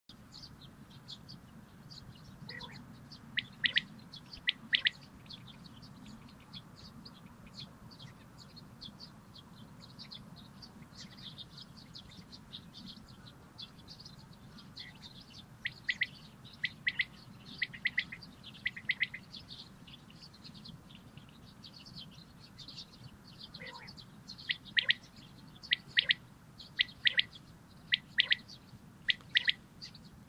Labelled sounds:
Common Quail (Coturnix coturnix)
- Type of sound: call, song
- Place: Dahme-Spreewald (near Heidesee), Brandenburg, Germany
- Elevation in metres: 30
- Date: 2019-08-02 05:34